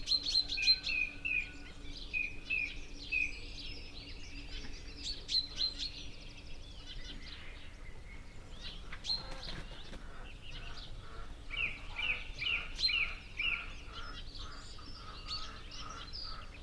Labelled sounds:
Common Chaffinch (Fringilla coelebs)
- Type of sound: call